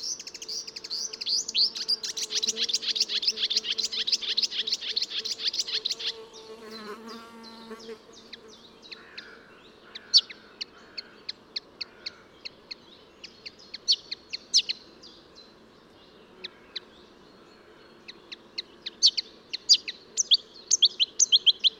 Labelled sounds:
Marsh Warbler (Acrocephalus palustris)
- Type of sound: song